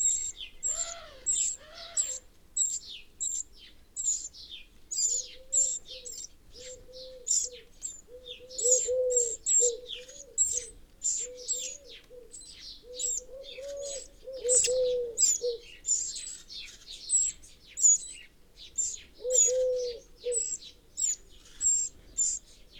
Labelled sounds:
Eurasian Wren (Troglodytes troglodytes)
- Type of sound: call